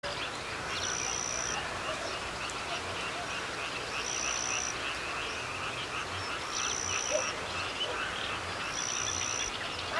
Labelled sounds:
Dianemobius csikii
- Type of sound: calling song
- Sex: male
- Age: adult
- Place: Sosnovka, Spassky District, Primorsky Krai, Russian Federation
- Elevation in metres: 70
- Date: 2015-05-22 20:00